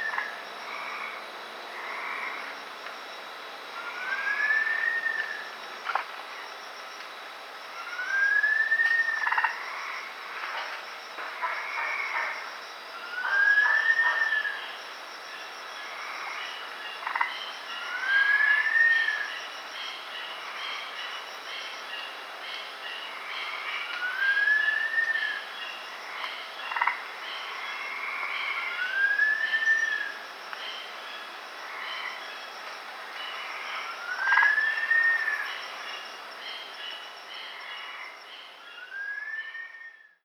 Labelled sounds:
Green-backed Kingfisher (Actenoides monachus)